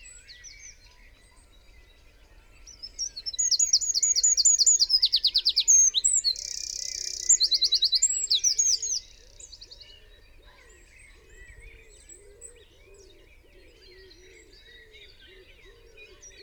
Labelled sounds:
Eurasian Wren (Troglodytes troglodytes)
- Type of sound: song